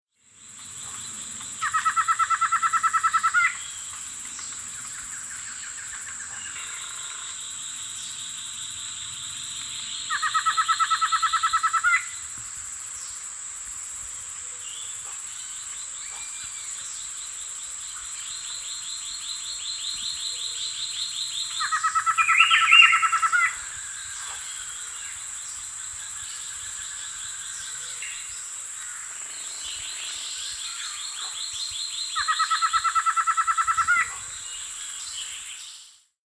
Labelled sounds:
Black-crowned Antshrike (Thamnophilus atrinucha)
- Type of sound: song
- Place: Mana Dulce, Cundinamarca, Colombia
- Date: 2010-01-04 16:45